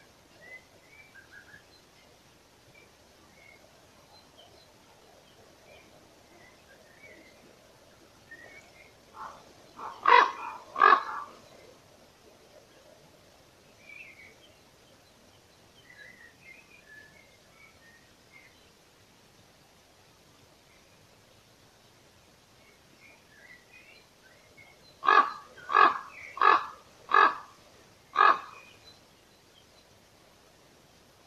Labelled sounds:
Northern Raven (Corvus corax)
- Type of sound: call